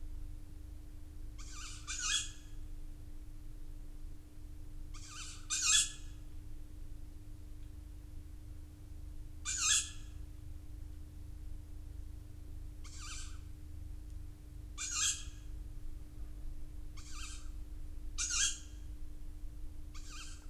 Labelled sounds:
Tawny Owl (Strix aluco)
- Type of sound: call